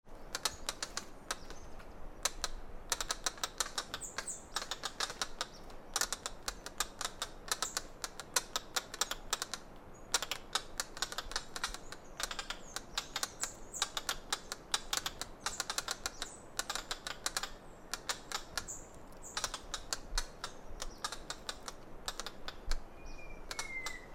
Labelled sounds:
Toucan Barbet (Semnornis ramphastinus)
- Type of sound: call
- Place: Paz de las Aves, Pichincha, Ecuador
- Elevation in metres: 1850
- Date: 2012-06-29 08:15
- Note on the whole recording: Calls given by two individuals visiting fruit tables, inside mature cloudforest